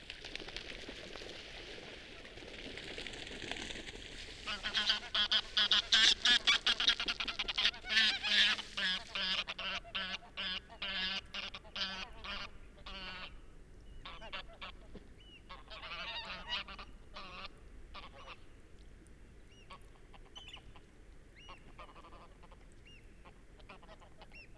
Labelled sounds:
Greylag Goose (Anser anser)
- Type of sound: call
- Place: Dervaig, Argyll and Bute, United Kingdom
- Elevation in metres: 0
- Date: 2015-04-12 21:15
- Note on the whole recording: Greylag call ... not filtered ... parabolic ... background noise